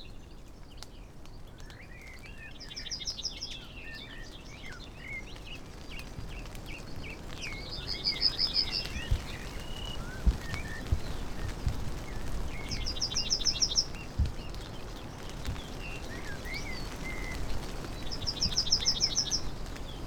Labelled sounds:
Yellowhammer (Emberiza citrinella)
- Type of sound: song